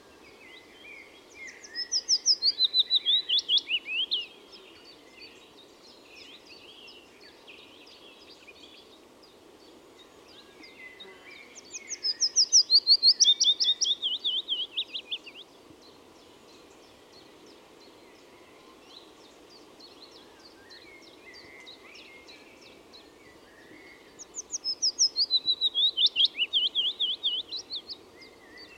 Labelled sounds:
Willow Warbler (Phylloscopus trochilus)
- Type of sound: song
- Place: La Lucerne-d'Outremer, Manche, Normandie, France
- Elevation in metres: 100
- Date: 2022-04-20 18:00